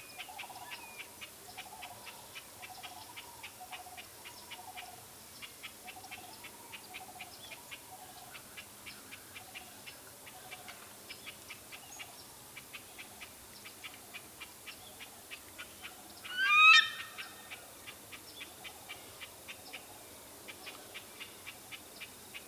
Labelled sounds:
Bald Eagle (Haliaeetus leucocephalus)